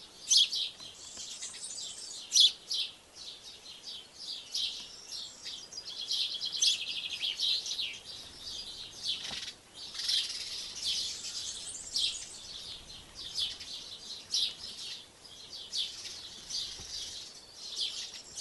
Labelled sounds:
House Sparrow (Passer domesticus)